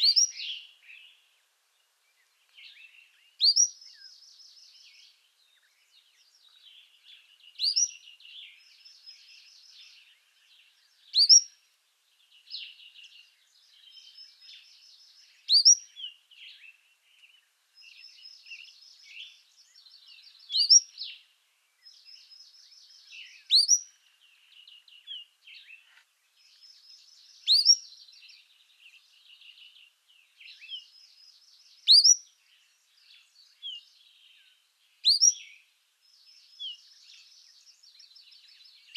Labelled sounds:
Cordilleran Flycatcher (Empidonax occidentalis)
- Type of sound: call